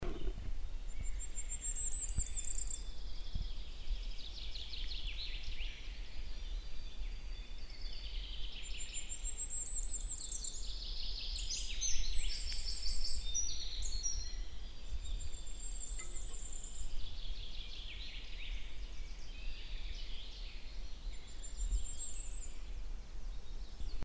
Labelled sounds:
Common Firecrest (Regulus ignicapilla)
- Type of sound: song
- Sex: male
- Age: adult
- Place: Carlsnäs, Värnamo, Småland, Sweden
- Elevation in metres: 190
- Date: 2023-05-14 07:00
- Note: In dense fir forest, about 20-30 yrs, old with extensive beech forest around